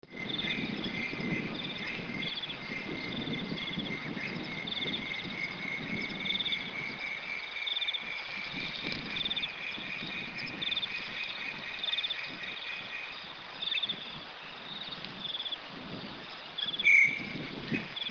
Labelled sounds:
Brown Tinamou (Crypturellus obsoletus)
- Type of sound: song
- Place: APA Macaé de Cima, Brazil
- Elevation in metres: 1200
- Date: 2009-08-22 1:31